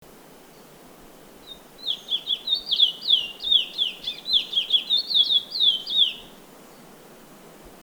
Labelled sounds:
Chestnut-bellied Seed Finch (Sporophila angolensis)
- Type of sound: song
- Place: Jandaíra, Bahia, Brazil
- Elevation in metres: 130
- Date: 2014-03-24 08:30